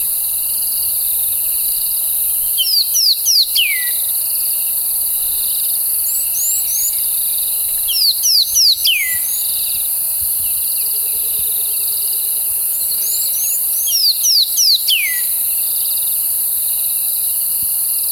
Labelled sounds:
Rattling Cisticola (Cisticola chiniana)
- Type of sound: call